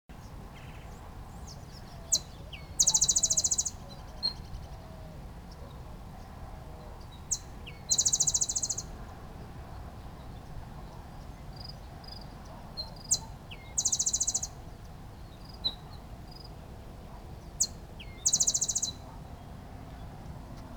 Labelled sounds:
Rufous-winged Sparrow (Peucaea carpalis)
- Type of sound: song
- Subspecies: carpalis
- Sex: male
- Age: adult
- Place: Rillito River Loop, Tucson, Pima County, Arizona, United States
- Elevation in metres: 750
- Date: 2020-07-24 06:51
- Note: Normalized. Recorded with Android phone and RecForge II app. Presumed male singing from top of mesquite in typical urban thorn scrub. Another individual was on the ground collecting nesting material. This is happening at the beginning of the monsoon season - presumably a second brood